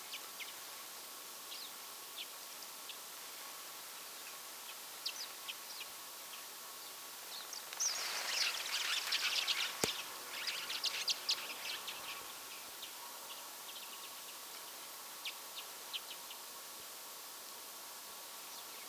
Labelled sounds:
Common Redpoll (Acanthis flammea)
- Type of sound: call